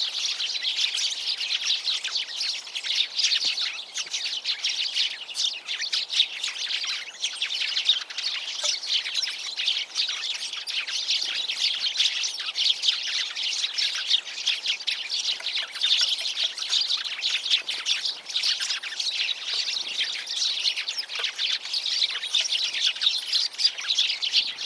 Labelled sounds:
Eurasian Tree Sparrow (Passer montanus)
- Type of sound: call